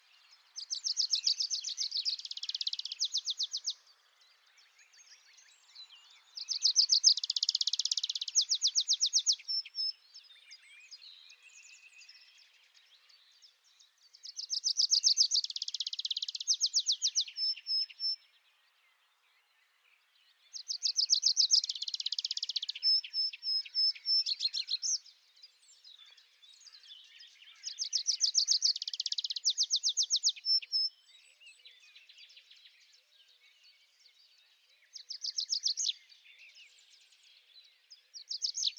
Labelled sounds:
Tree Pipit (Anthus trivialis)
- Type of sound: song
- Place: Davron, Yvelines, Île-de-France, France
- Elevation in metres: 110
- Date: 2020-04-25 07:00